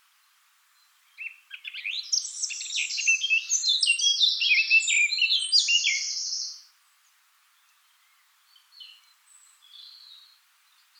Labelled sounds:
Eurasian Blackcap (Sylvia atricapilla)